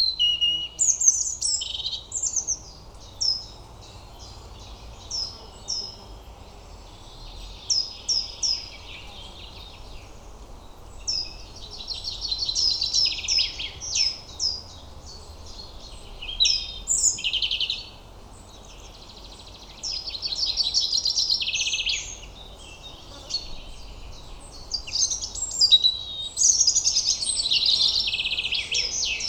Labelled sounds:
European Robin (Erithacus rubecula)
- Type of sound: song